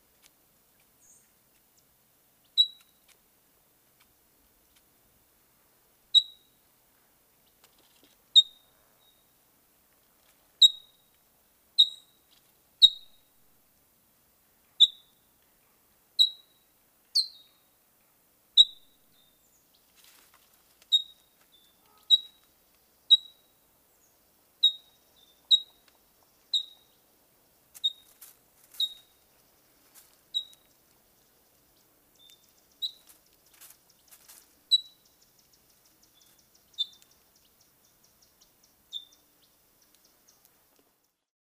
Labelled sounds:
Abert's Towhee (Melozone aberti)
- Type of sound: call